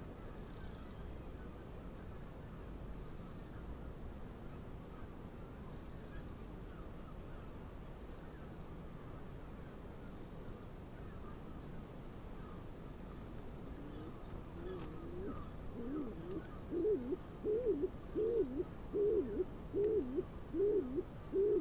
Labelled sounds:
Stock Dove (Columba oenas)
- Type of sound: call